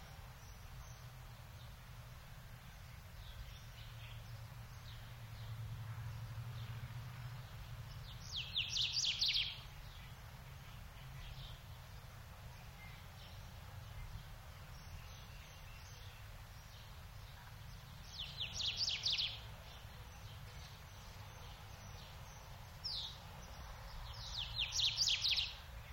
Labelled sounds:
House Bunting (Emberiza sahari)
- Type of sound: song